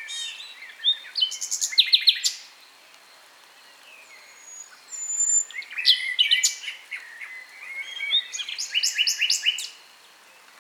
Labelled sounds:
Common Nightingale (Luscinia megarhynchos)
- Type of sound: song